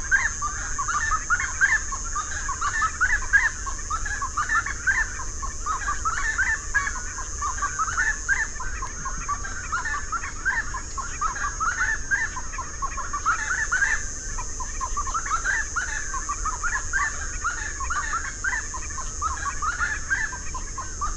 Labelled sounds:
Russet-naped Wood Rail (Aramides albiventris)
- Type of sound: song